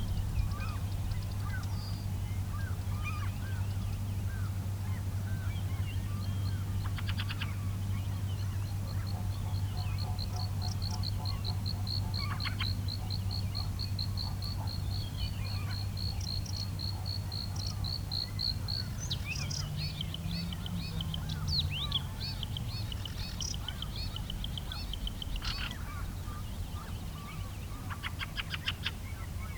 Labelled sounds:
Bluethroat (Luscinia svecica)
- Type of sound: song